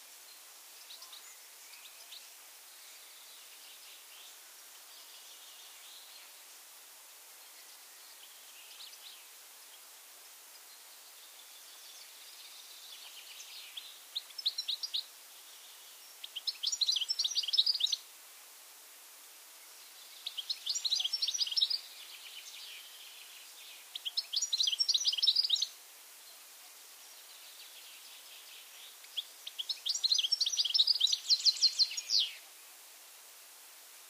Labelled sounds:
European Goldfinch (Carduelis carduelis)